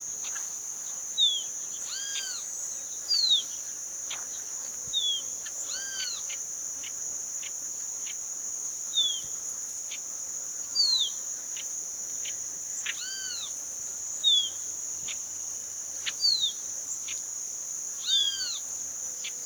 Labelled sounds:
Greyish Baywing (Agelaioides badius)
- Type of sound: call, song
- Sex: female, male
- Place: Jaguaruna, Santa Catarina, Brazil
- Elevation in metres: 10
- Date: 2016-03-19 14:30